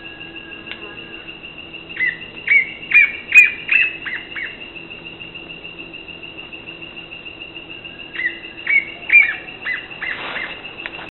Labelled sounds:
Black Antbird (Cercomacroides serva)
- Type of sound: song